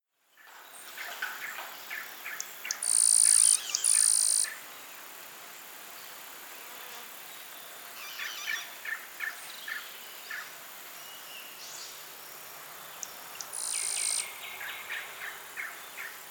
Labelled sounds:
Yellow-browed Sparrow (Ammodramus aurifrons)
- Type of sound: song
- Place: Arutam community, Ecuador
- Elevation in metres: 950
- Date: 2015-02-13 13:30
- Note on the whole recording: Sennheiser ME66 + K6 + FEL 3.5 MX + Sony PCM-M10; low-cut filter (1000Hz, 6dB) and fade in/out with Audacity